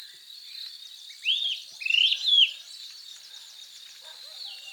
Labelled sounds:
Pileated Flycatcher (Xenotriccus mexicanus)
- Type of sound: song
- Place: San Agustín Etla, San Pablo Etla, Oaxaca, Mexico
- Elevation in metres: 1700
- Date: 2021-06-08 08:00